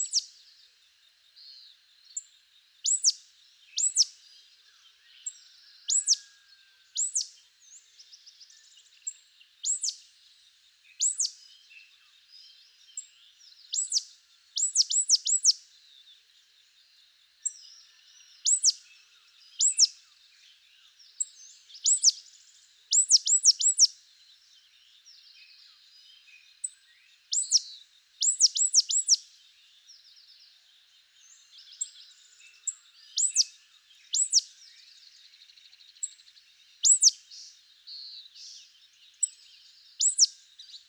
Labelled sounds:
Bridled Sparrow (Peucaea mystacalis)
- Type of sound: song